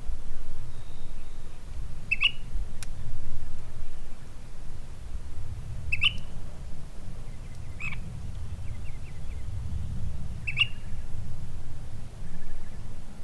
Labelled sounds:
Ash-throated Flycatcher (Myiarchus cinerascens)
- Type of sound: song